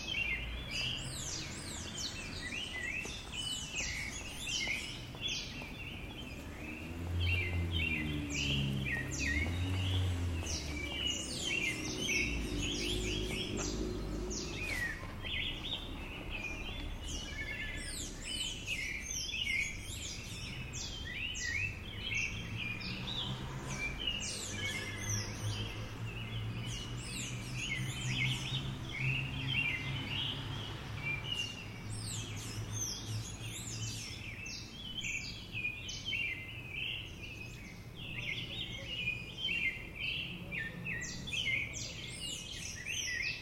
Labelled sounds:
Black-billed Thrush (Turdus ignobilis)
- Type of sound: dawn song